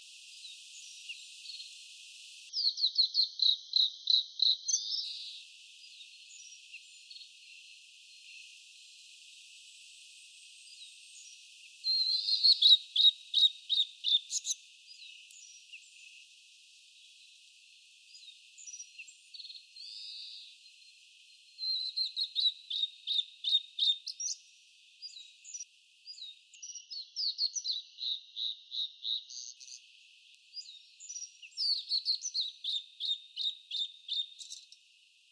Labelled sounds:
Blue-and-white Flycatcher (Cyanoptila cyanomelana)
- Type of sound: song
- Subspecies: cyanomelana
- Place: Chitose, Hokkaido, Japan
- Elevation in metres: 30
- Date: 2011-06-10 06:20
- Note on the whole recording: Includes strophe illustrated in Figure 4d of Leader and Carey, Forktail 28 (2012): 121-128